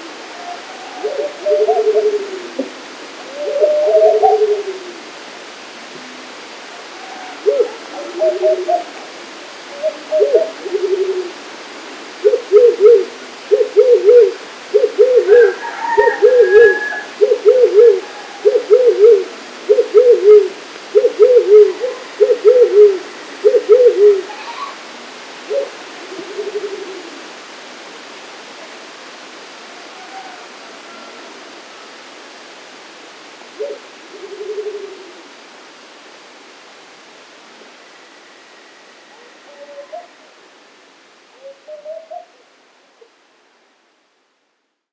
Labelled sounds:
Mourning Collared Dove (Streptopelia decipiens)
- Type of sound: song